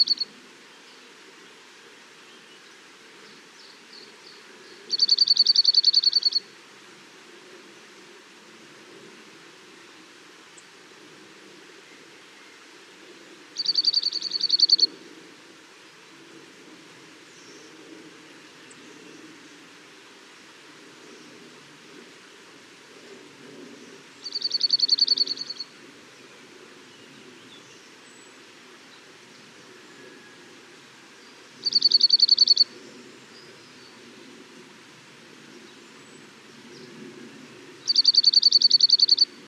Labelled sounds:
Cirl Bunting (Emberiza cirlus)
- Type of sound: song